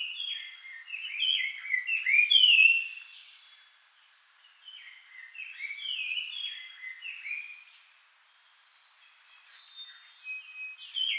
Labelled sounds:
Nava's Wren (Hylorchilus navai)
- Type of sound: song